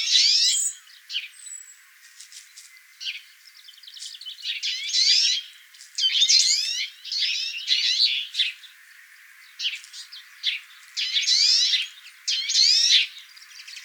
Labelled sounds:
Twite (Linaria flavirostris)